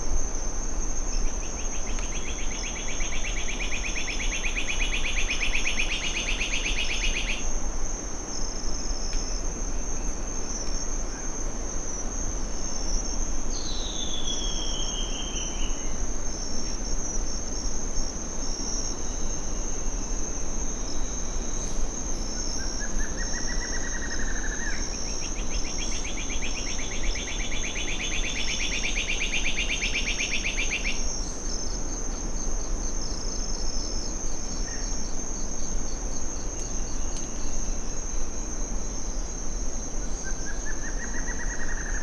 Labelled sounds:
Planalto Woodcreeper (Dendrocolaptes platyrostris)
- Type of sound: song
- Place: Macarani, Bahia, Brazil
- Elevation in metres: 320
- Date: 2016-10-01 17:30